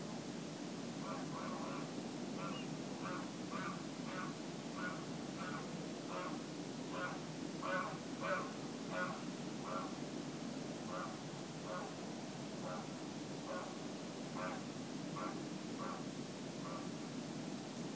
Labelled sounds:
Greylag Goose (Anser anser)
- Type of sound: call, flight call, nocturnal flight call
- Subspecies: anser
- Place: Knott End-on-Sea, Fylde, Lancashire, England, United Kingdom
- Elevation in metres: 0
- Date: 2018-04-15 01:02